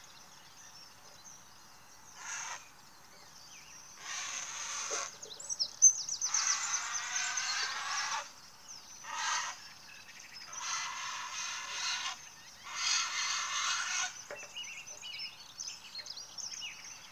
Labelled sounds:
Grey Heron (Ardea cinerea)
- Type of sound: alarm call
- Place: Coddstown, Wexford, County Wexford, Ireland
- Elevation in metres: 0
- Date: 2024-03-16 08:00
- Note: Dispute calls